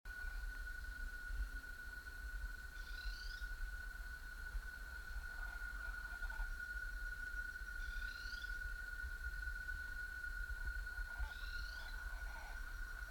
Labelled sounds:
Black-tailed Myiobius (Myiobius atricaudus)